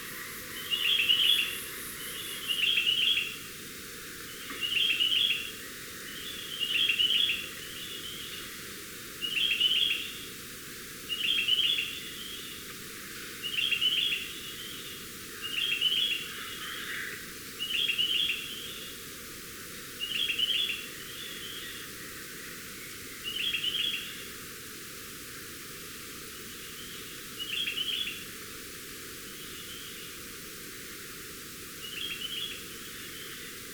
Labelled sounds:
Dapple-throat (Arcanator orostruthus)
- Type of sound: call